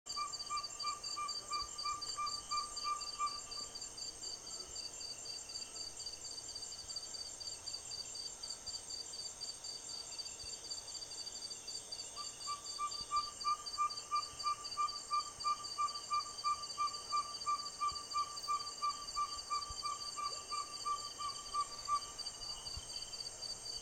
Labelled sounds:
Ferruginous Pygmy Owl (Glaucidium brasilianum)
- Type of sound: call
- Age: adult
- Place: PN Iguacu, Parana state, Brazil
- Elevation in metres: 220
- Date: 2020-10-02 21:22